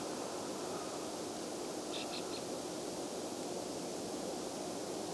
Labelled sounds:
Ring Ouzel (Turdus torquatus)
- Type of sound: nocturnal flight call
- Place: Tarnos, Landes, Nouvelle-Aquitaine, France
- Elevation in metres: 40
- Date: 2022-09-20 04:15
- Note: filters used : amplify, high pass